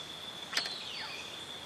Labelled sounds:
Bare-faced Curassow (Crax fasciolata)
- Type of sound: alarm call, call
- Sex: male
- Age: adult
- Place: Santa Rita do Novo Destino, Goiás, Chácara Jayrson, Brazil
- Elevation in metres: 500
- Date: 2023-06-09 7:08
- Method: in the hand